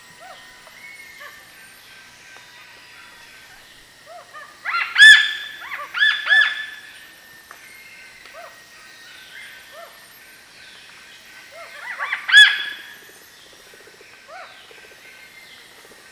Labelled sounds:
Bushy-crested Hornbill (Anorrhinus galeritus)
- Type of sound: call